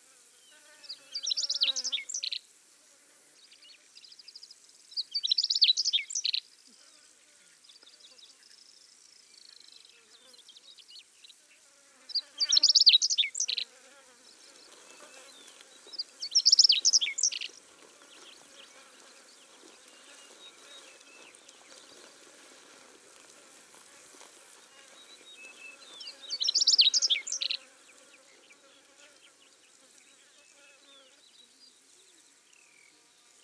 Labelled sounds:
Chestnut-eared Bunting (Emberiza fucata)
- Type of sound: song